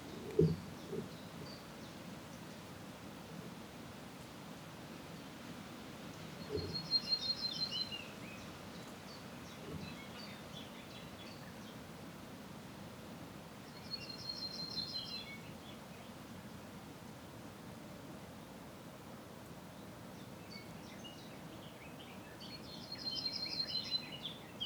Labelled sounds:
Yellowhammer (Emberiza citrinella)
- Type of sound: song